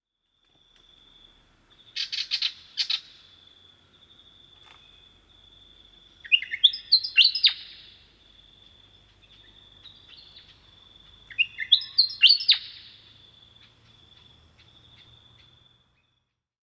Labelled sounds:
Willie Wagtail (Rhipidura leucophrys)
- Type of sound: call, song
- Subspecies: leucophrys
- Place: Warrumbungle National Park, New South Wales, Australia
- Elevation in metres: 460
- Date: 2015-03-31 06:30